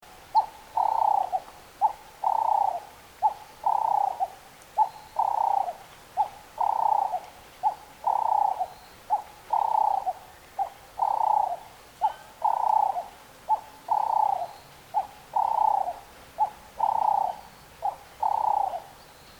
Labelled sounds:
Ring-necked Dove (Streptopelia capicola)
- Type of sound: song
- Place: Kasanka National Park, Zambia
- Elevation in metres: 1200
- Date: 2023-04-11 08:00